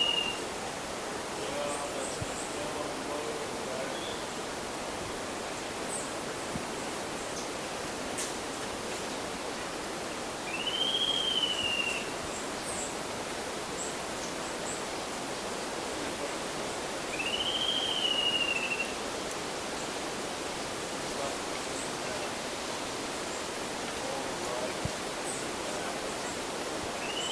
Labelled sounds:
Trilling Gnatwren (Ramphocaenus melanurus)
- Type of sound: song